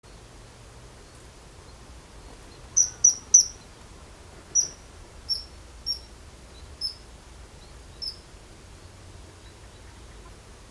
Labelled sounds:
Common Kingfisher (Alcedo atthis)
- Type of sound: call
- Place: Alushta, Russian Federation
- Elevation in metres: 160
- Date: 2016-08-05 19:00